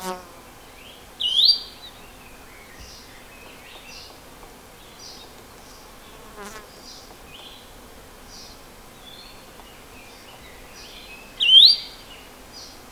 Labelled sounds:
Akiapolaau (Hemignathus wilsoni)